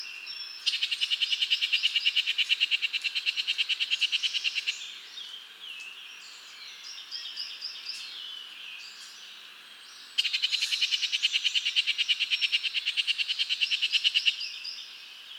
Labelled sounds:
Black-backed Oriole (Icterus abeillei)
- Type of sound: call
- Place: Lomas de Bezares Miguel Hidalgo Mexico city, Mexico
- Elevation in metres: 2500
- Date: 2021-05-15 06:30
- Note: wildtronics mono amplified TAscam Dr05 By the season and place, it must be Black backed Oriole